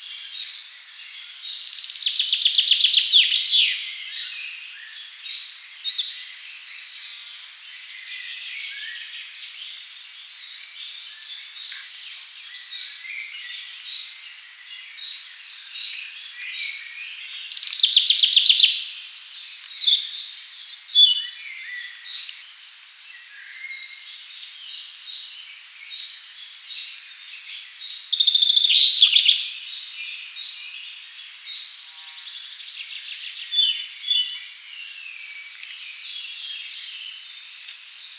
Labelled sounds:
Collared Flycatcher (Ficedula albicollis)